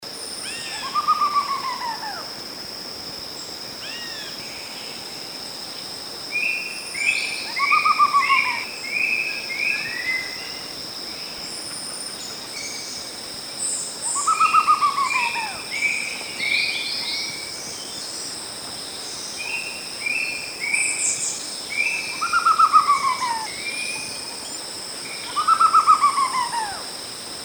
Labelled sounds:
Philippine Trogon (Harpactes ardens)
- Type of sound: song
- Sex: male
- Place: Davao City, Davao del Sur, Davao Region, Philippines
- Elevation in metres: 1100
- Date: 1985-03-21 08:00